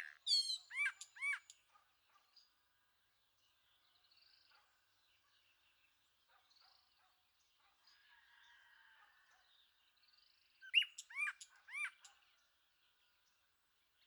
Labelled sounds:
Blue Mockingbird (Melanotis caerulescens)
- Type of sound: song